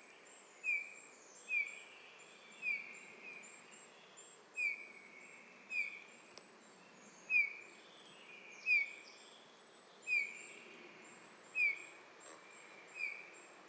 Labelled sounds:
Eurasian Bullfinch (Pyrrhula pyrrhula)